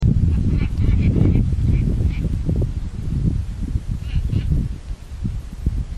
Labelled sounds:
White-faced Ibis (Plegadis chihi)
- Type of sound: flight call
- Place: Brazil Banhado do Maçarico region, Rio Grande, Rio Grande do Sul, Brazil
- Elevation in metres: 2
- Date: 2012-06-20 11:00